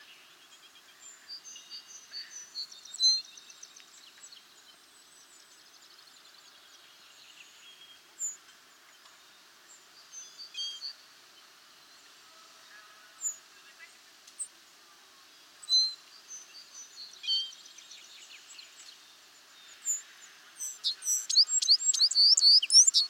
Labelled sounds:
Corsican Finch (Carduelis corsicana)